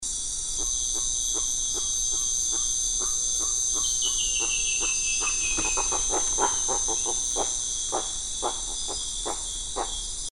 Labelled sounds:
Rusty-margined Guan (Penelope superciliaris)
- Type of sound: call
- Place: Parque Nacional da Amazônia, Brazil
- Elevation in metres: 50
- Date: 2000-09-04 18:03